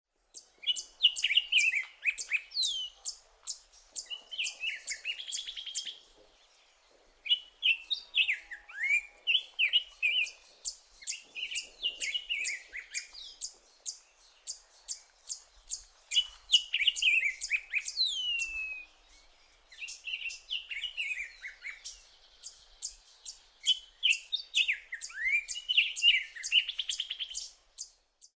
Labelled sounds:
Black-backed Grosbeak (Pheucticus aureoventris)
- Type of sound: song
- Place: Subachoque, Colombia
- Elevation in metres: 2600
- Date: 2002-12-12 07:00